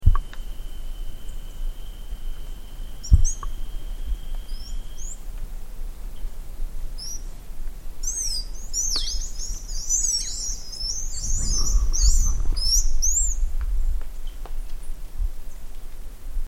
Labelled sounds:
Hooded Mountain Tanager (Buthraupis montana)
- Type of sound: song
- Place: La Sofia road, Sucumbios, Ecuador
- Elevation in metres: 2440
- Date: 2012-01-17 08:27
- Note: group feeding in a tree